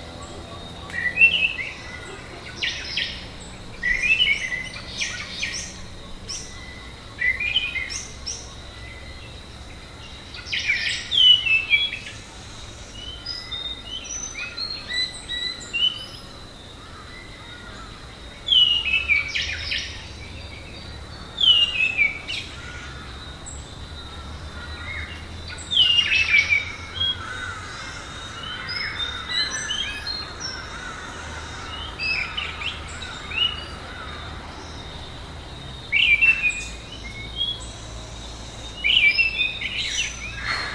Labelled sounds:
Spotted Ground Thrush (Geokichla guttata)
- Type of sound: song